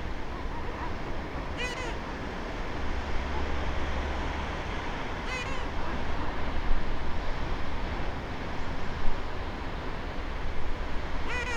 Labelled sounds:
Common Murre (Uria aalge)
- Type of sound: call